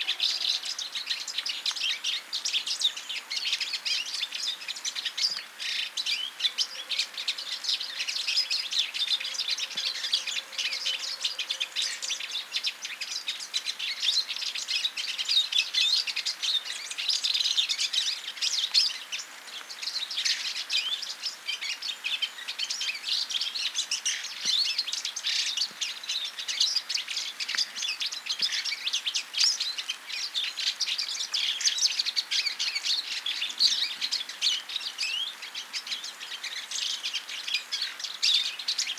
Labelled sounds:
Black-chinned Siskin (Spinus barbatus)